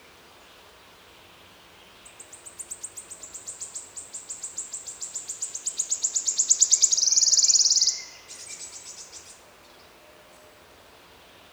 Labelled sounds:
Wood Warbler (Phylloscopus sibilatrix)
- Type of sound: song